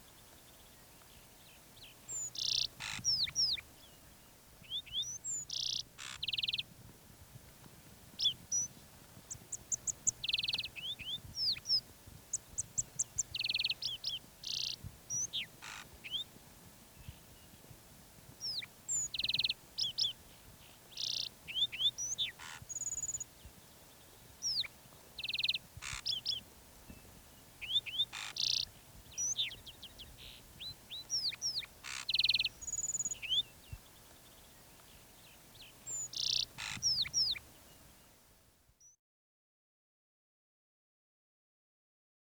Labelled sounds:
Lark Sparrow (Chondestes grammacus)
- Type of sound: song